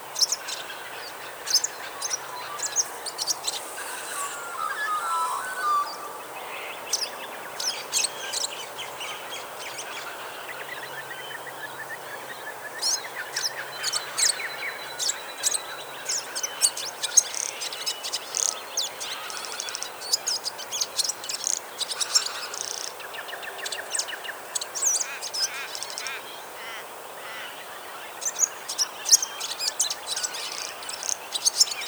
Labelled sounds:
Welcome Swallow (Hirundo neoxena)
- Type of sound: song